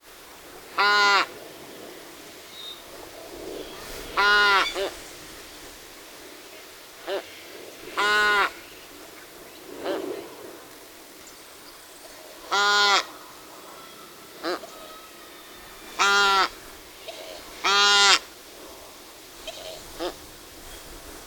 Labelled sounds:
Australian White Ibis (Threskiornis molucca)
- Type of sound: call
- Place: Centennial Park, New South Wales, Australia
- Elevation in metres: 40
- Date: 2016-02-28 13:00